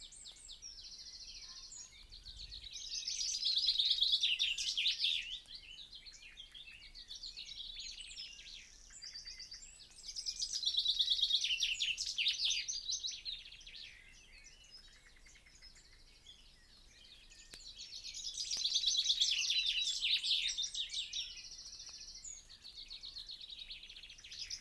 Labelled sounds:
Common Chaffinch (Fringilla coelebs)
- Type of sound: song